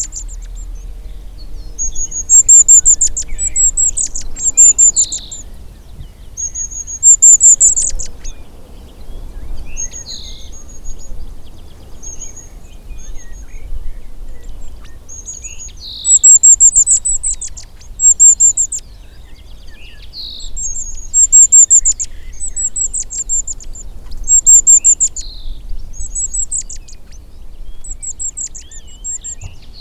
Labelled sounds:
Long-tailed Tit (Aegithalos caudatus)